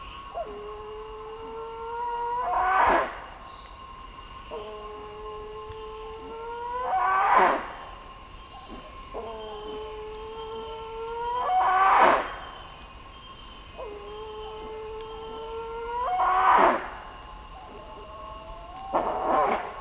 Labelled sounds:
Spix's Guan (Penelope jacquacu)
- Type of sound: call
- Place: Noel Kempff Mercado National Park, El Ecanto, Bolivia
- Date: 2002-10-31 18:45
- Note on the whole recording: Perch height 20 m. Distance to mike: 45 m. Response to playback. Bird approached on playback. series of terriorial songs interspersed with alarm calls. Habitat: Evergreen lowland forest, Terra firme forest. Ref: NKM03A240